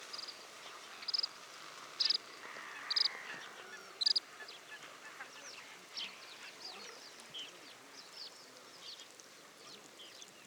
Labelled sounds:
Temminck's Stint (Calidris temminckii)
- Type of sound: flight call
- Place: Durgun, Khovd, Mongolia
- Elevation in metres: 1200
- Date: 2022-09-03 09:00